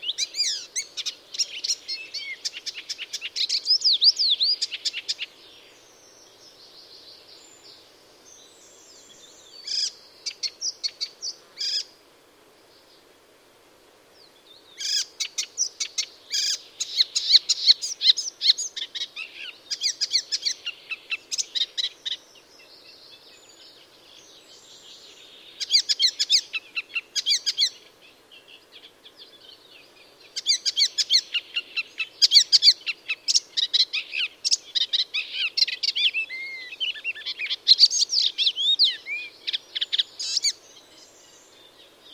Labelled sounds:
Icterine Warbler (Hippolais icterina)
- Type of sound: song